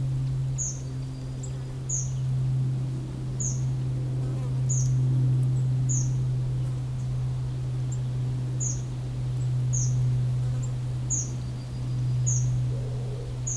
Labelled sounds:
Spotted Flycatcher (Muscicapa striata)
- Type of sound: begging call
- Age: juvenile
- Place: Ryedale District (near West Lutton), North Yorkshire, England, United Kingdom
- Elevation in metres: 110
- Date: 2011-08-03 14:30
- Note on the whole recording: Spotted flycatcher fledgling ... close to nest ... parabolic reflector ... much noise from aeroplane and incoming thunderstorm ... and a grasshopper ... not filtered